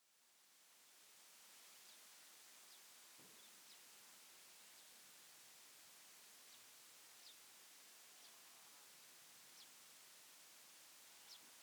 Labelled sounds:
Tawny Pipit (Anthus campestris)
- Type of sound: flight call
- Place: Felluns, Pyrénées-Orientales, Occitanie, France
- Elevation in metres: 550
- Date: 2019-08-23 07:00
- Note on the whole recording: Active migration. High-pass filtered (1000Hz, 6dB)